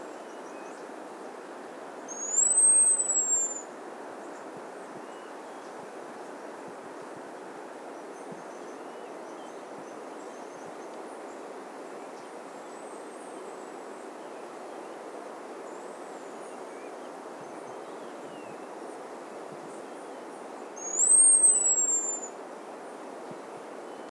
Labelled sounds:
Barred Fruiteater (Pipreola arcuata)